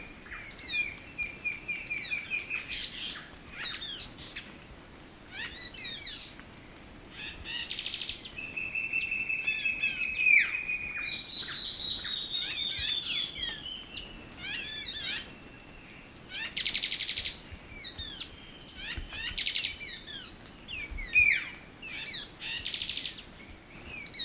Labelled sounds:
Long-winged Antwren (Myrmotherula longipennis)
- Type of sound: call
- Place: Canaã dos Carajás, State of Pará, Brazil
- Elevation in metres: 600
- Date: 2022-03-26 07:30